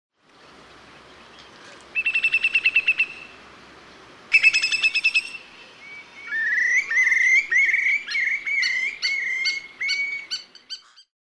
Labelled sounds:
Eurasian Whimbrel (Numenius phaeopus)
- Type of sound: call
- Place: Serrekunda, Kanifing Municipal Council, Banjul, Gambia
- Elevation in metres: 0
- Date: 2018-06-26 18:30